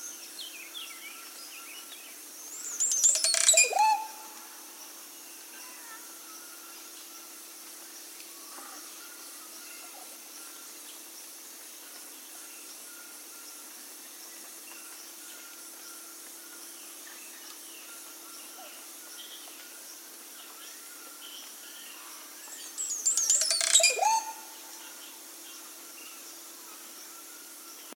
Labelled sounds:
Olive Oropendola (Psarocolius bifasciatus)
- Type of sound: song